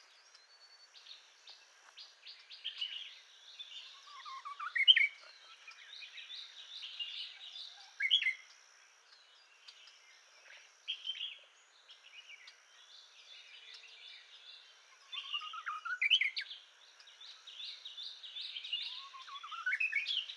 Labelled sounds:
Manchurian Bush Warbler (Horornis canturians)
- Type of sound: song